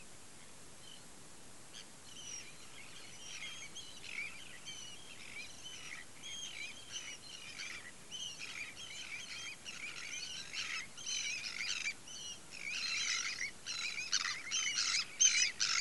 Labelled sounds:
Sandwich Tern (Thalasseus sandvicensis)
- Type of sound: nocturnal flight call
- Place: Ballycotton, County Cork, Ireland
- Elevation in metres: 0
- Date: 2022-08-05 02:00